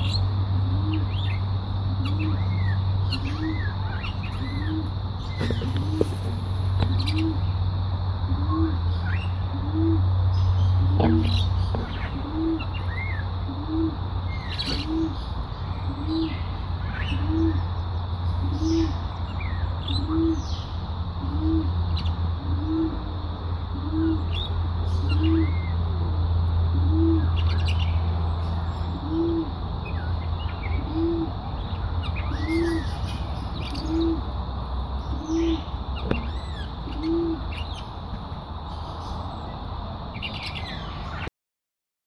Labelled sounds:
Sulawesi Ground Dove (Gallicolumba tristigmata)